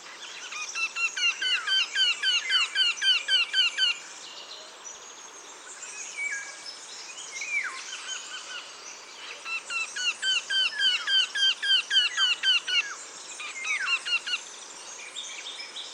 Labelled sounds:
Eurasian Wryneck (Jynx torquilla)
- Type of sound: song